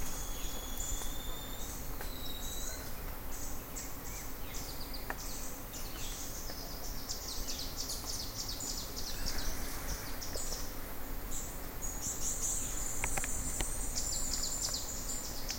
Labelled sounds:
Streak-capped Antwren (Terenura maculata)
- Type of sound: song
- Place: Parque Estadual da Serra do Mar, São Luís do Paraitinga, SP, Brazil
- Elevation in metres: 1000
- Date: 2014-03-27 12:30